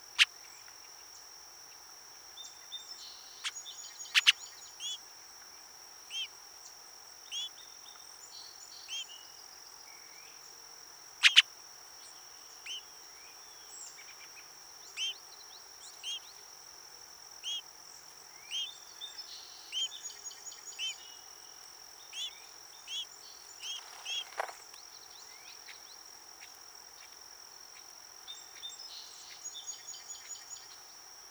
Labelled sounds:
Orchard Oriole (Icterus spurius)